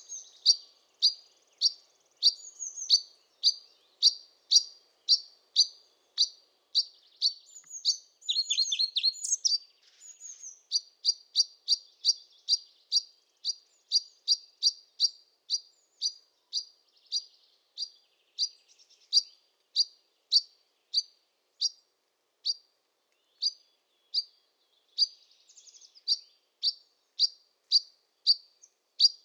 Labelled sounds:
European Pied Flycatcher (Ficedula hypoleuca)